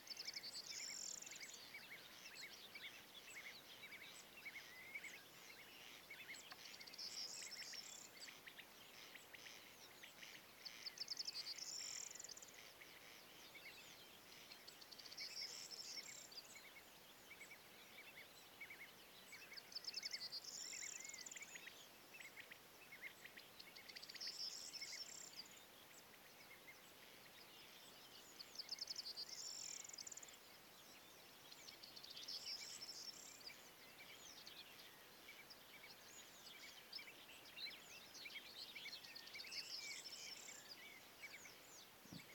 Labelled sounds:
Corn Crake (Crex crex)
- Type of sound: song